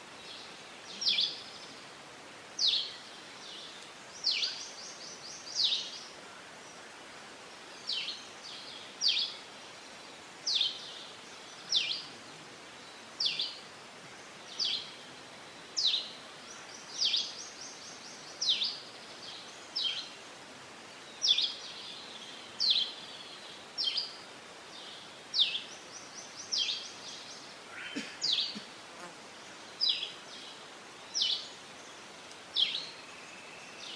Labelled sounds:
Chivi Vireo (Vireo chivi)
- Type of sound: song